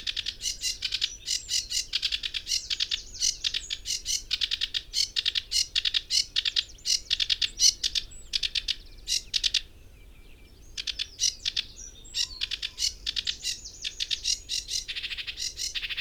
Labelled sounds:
Sedge Warbler (Acrocephalus schoenobaenus)
- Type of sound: song